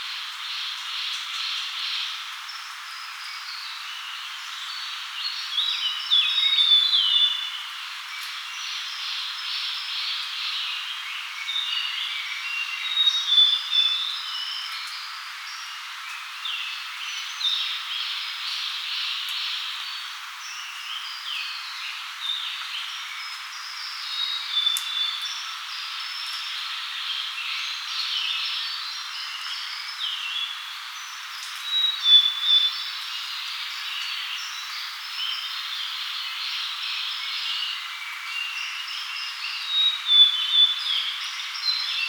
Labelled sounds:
Swynnerton's Robin (Swynnertonia swynnertoni)